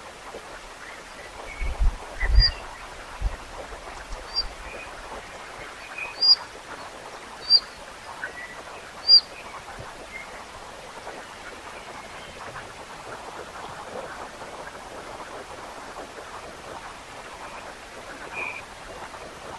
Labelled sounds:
Semicollared Flycatcher (Ficedula semitorquata)
- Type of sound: song